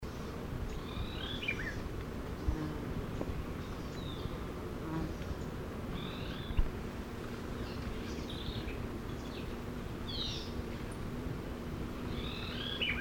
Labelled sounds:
Speckle-breasted Wren (Pheugopedius sclateri)
- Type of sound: call
- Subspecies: paucimaculatus
- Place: Guayas: Cerro Blanco, Ecuador
- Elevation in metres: 300
- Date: 1992-07-26